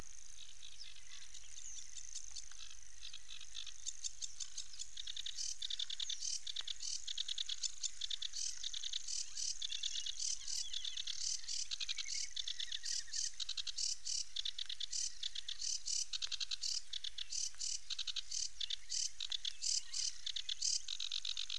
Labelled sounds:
Sedge Warbler (Acrocephalus schoenobaenus)
- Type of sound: song
- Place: Lawki Swamp, Biebrzanski NP, Gmina Trzcianne (near Stójka), moniecki, podlaskie, Poland
- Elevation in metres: 100
- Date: 2020-05-18 19:25
- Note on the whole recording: automatic SM4 recorder